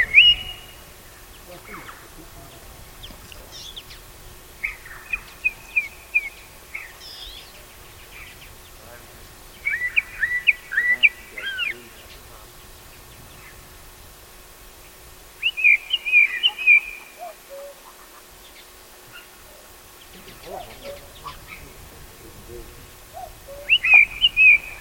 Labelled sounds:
Kessler's Thrush (Turdus kessleri)